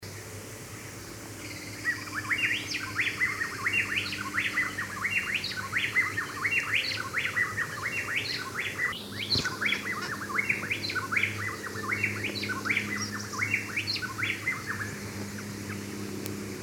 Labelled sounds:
Plain-tailed Wren (Pheugopedius euophrys)
- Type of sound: song
- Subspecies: euophrys
- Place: AM Ecuador Pichincha: Pasochoa
- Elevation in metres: 3300
- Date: 1993-01-27